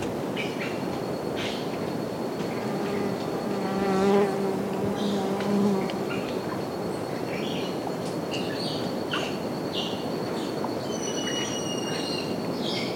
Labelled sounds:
Red-bellied Grackle (Hypopyrrhus pyrohypogaster)